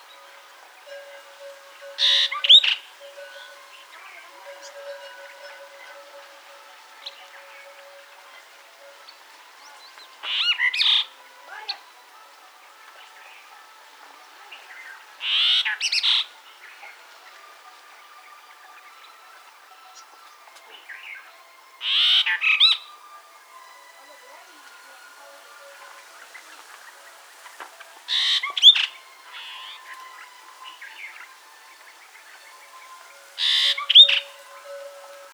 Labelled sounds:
Brahminy Starling (Sturnia pagodarum)
- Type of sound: song